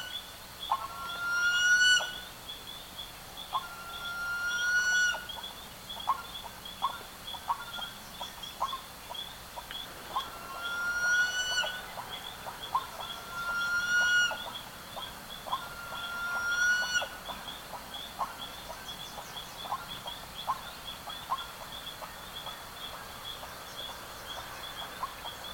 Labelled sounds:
Cauca Guan (Penelope perspicax)
- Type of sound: song